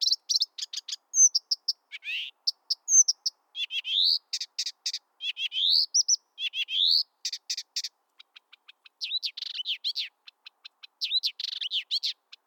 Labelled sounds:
Blyth's Reed Warbler (Acrocephalus dumetorum)
- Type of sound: song